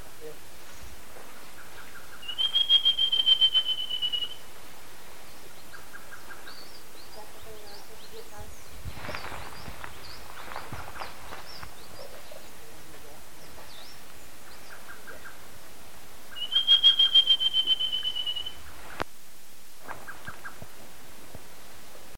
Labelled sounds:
Slaty-crowned Antpitta (Grallaricula nana)
- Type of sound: song